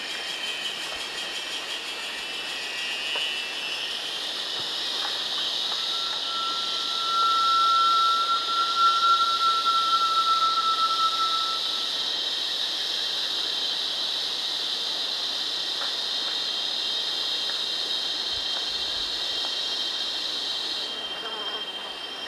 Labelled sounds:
Brazilian Tinamou (Crypturellus strigulosus)
- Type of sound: song